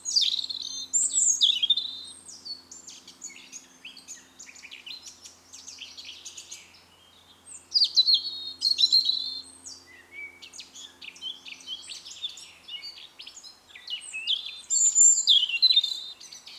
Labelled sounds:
European Robin (Erithacus rubecula)
- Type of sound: song